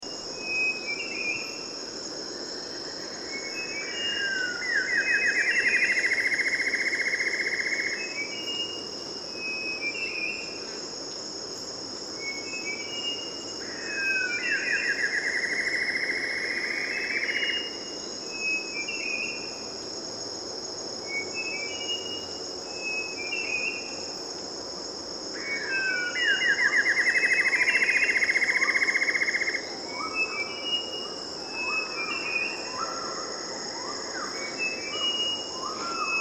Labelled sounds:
Common Paradise Kingfisher (Tanysiptera galatea)
- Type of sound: song
- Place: Batanta Island, Papua Barat, Indonesia
- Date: 2009-07-24